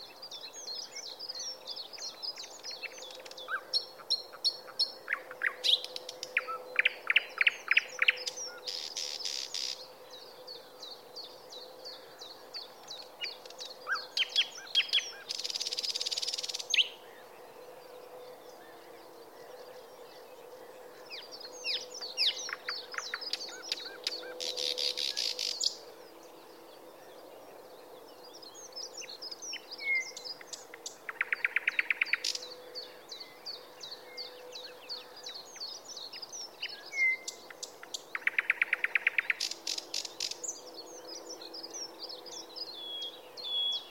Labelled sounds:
Thrush Nightingale (Luscinia luscinia)
- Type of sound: song